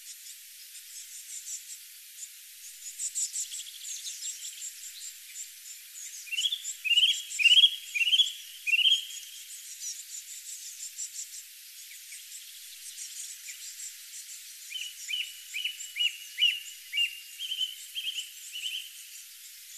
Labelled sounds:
Song Thrush (Turdus philomelos)
- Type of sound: song